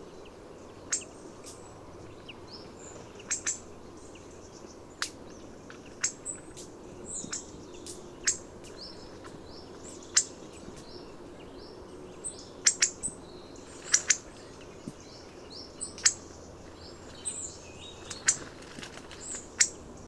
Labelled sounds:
Hawfinch (Coccothraustes coccothraustes)
- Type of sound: call